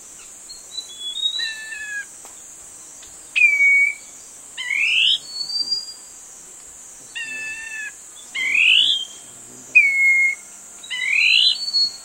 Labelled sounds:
Streaked Wren-Babbler (Gypsophila brevicaudata)